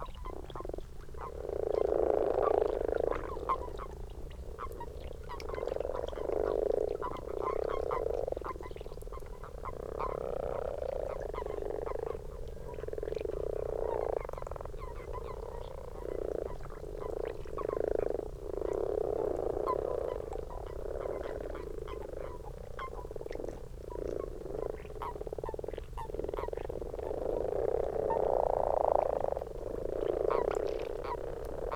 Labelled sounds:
Common Frog (Rana temporaria)
- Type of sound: advertisement call